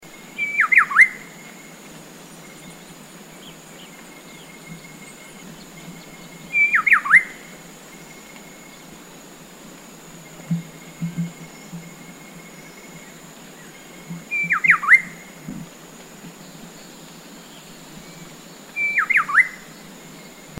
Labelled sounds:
Moustached Wren (Pheugopedius genibarbis)
- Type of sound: call
- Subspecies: genibarbis
- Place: Ipê - Belmonte, Bahia, Brazil
- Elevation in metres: 80
- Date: 2011-10-25 07:00
- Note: FNJV 29769 - Casa da Floresta